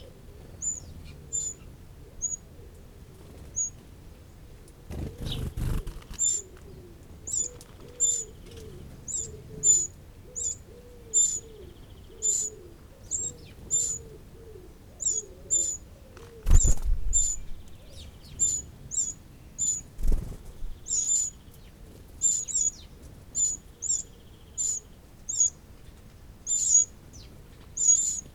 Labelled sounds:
Eurasian Wren (Troglodytes troglodytes)
- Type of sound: call
- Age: juvenile
- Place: Ryedale District (near Helperthorpe), North Yorkshire, England, United Kingdom
- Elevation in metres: 80
- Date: 2014-07-19 17:56
- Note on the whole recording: Wren calls ... not filtered ... parabolic ... recently fledged youngsters